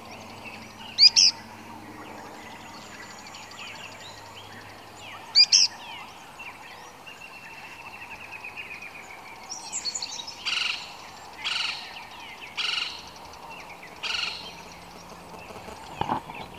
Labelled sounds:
Pale-breasted Spinetail (Synallaxis albescens)